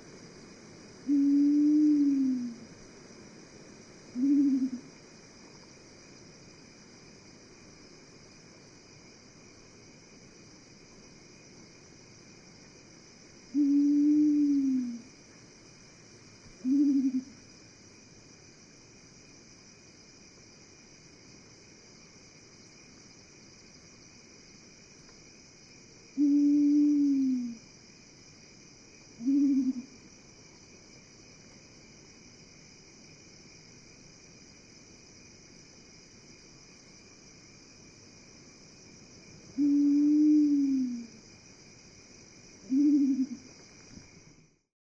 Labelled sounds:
Arabian Eagle-Owl (Bubo milesi)
- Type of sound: song